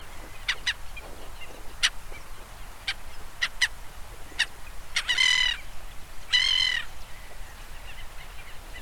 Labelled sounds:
Brown-hooded Gull (Chroicocephalus maculipennis)
- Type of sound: call
- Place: Mostardas area, Rio Grande do Sul, Brazil
- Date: 2005-08-03 09:00
- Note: ID certainty 100%. (Archiv. tape 379 side B track 30 seq. A)